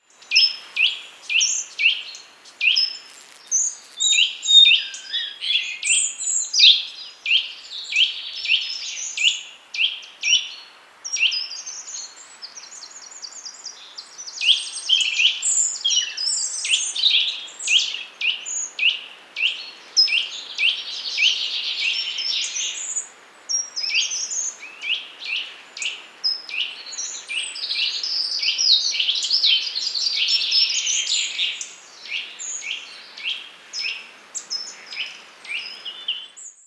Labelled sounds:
Eurasian Nuthatch (Sitta europaea)
- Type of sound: call
- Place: Serranía de Ronda (near Parauta), Málaga, Andalucía, Spain
- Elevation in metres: 1200
- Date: 2016-03-24 09:00